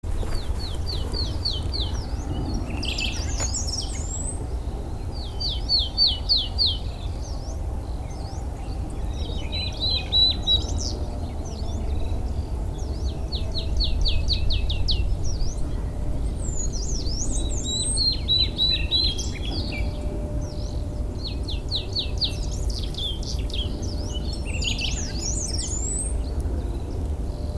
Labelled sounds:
Marsh Tit (Poecile palustris)
- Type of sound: song
- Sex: male
- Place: Sibirtsevo, Chernigovskiy rayon, Primorskiy kray, Russian Federation
- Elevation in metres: 70
- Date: 2015-05-01 10:00